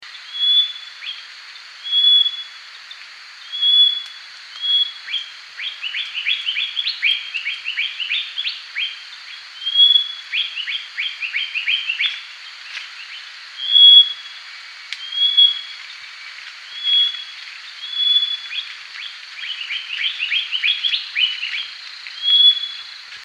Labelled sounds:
Ashy Robin (Heteromyias albispecularis)
- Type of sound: call
- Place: Arfak Mountains, Indonesia
- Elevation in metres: 1600
- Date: 2009-08-10